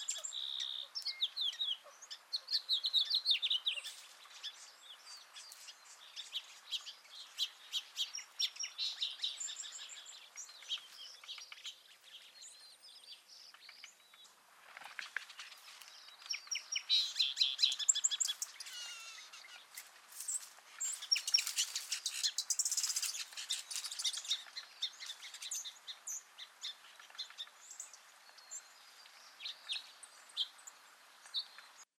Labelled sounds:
Song Sparrow (Melospiza melodia)